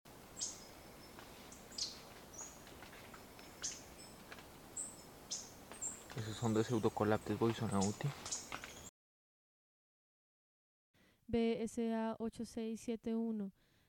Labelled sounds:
Streaked Tuftedcheek (Pseudocolaptes boissonneautii)
- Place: Vereda Carrizal, Sisavita, Colombia
- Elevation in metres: 2400
- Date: 2002-03-21